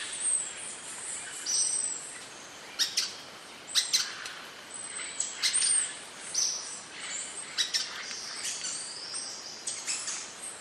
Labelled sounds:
Ornate Flycatcher (Myiotriccus ornatus)
- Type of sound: call